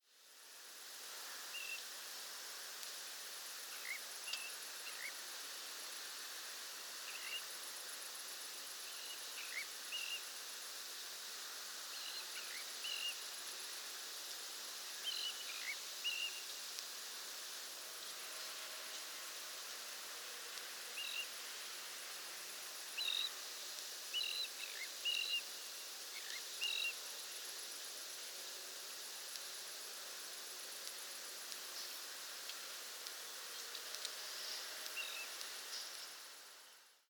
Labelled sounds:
Sandwich Tern (Thalasseus sandvicensis)
- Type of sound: nocturnal flight call
- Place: Tarnos, Landes, Nouvelle-Aquitaine, France
- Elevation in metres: 40
- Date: 2020-09-02 21:45
- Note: Filters used : high pass filter : 2000 kHz - 12 dB, amplify : 15dB, fade in, fade out